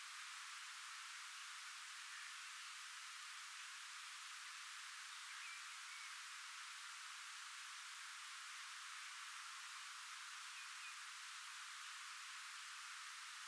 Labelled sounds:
Common Redshank (Tringa totanus)
- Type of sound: nocturnal flight call
- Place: Overijse Abstraat (near Overijse), Brabant Flamand, Région Flamande, Belgium
- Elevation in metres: 60
- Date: 2021-02-20 01:00